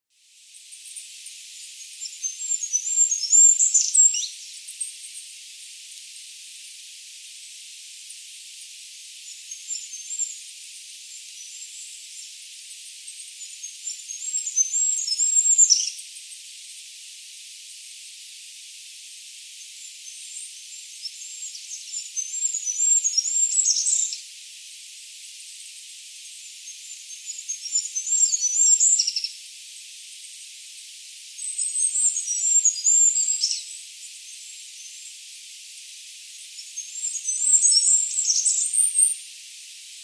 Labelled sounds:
Goldcrest (Regulus regulus)
- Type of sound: song
- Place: Riesewohld, Dithmarschen, Schleswig-Holstein, Germany
- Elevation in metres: 33
- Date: 2008-02-08
- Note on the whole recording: In a spruce forest. See also XC156367!